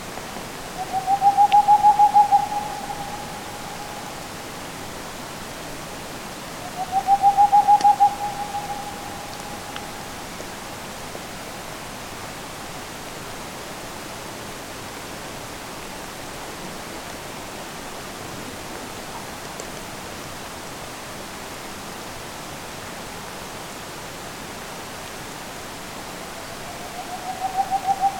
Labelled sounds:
Boreal Owl (Aegolius funereus)
- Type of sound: song
- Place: Gisslaren, Uppland, Sweden
- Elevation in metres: 30
- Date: 2020-03-07 23:07
- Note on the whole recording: SNR 23dB(ISO/ITU)